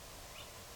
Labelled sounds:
Spotted Crake (Porzana porzana)
- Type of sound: nocturnal flight call
- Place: Arrondissement de Poitiers (near Liniers), Vienne, Nouvelle-Aquitaine, France
- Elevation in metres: 130
- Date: 2022-03-02 04:30